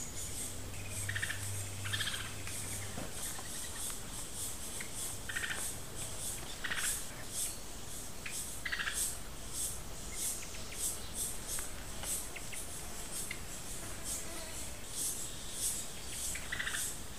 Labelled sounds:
Rusty-fronted Tody-Flycatcher (Poecilotriccus latirostris)
- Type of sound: song
- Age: adult
- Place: Guarani de Goiás, Guarani de Goiás, Goiás, Brazil
- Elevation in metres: 600
- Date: 2024-04-19 8:51
- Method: in the hand